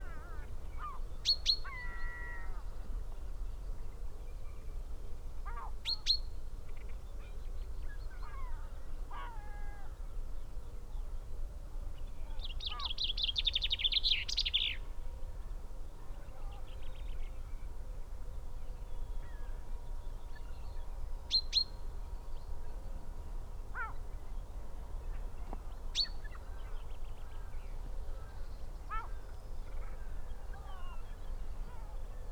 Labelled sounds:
Common Chaffinch (Fringilla coelebs)
- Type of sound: call, song
- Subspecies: coelebs
- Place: Ryedale District (near Helperthorpe), North Yorkshire, England, United Kingdom
- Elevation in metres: 80
- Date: 2023-03-09 07:14